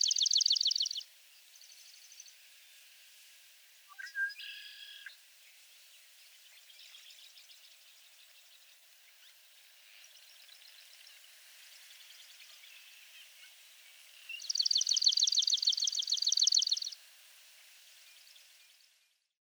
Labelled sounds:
Swamp Sparrow (Melospiza georgiana)
- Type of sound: song